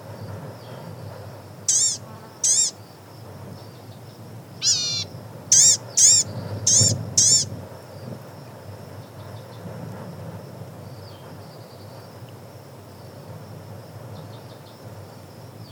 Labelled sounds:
Blue-grey Gnatcatcher (Polioptila caerulea)
- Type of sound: call